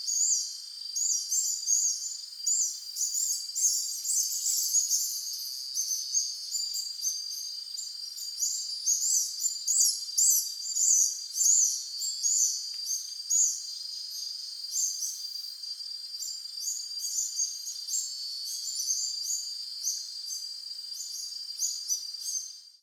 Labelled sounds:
Sooty Barbet (Caloramphus hayii)
- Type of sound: call